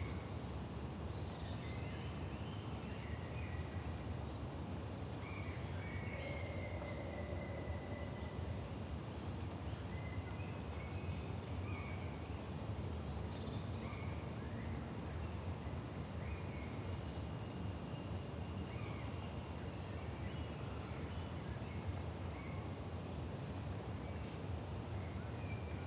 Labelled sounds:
Grey-headed Woodpecker (Picus canus)
- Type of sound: song